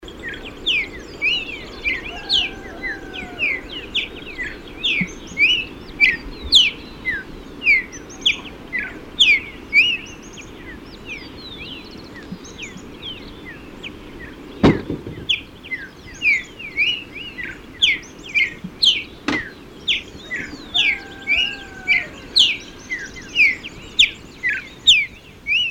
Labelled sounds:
Streaked Saltator (Saltator striatipectus)
- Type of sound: song
- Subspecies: striatipectus
- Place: Imbabura: Campamento, Ecuador
- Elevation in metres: 1450
- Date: 1991-11-23